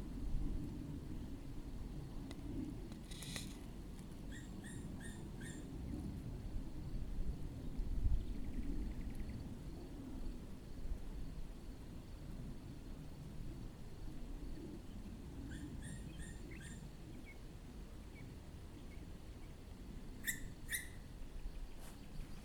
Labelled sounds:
Long-eared Owl (Asio otus)
- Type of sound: alarm call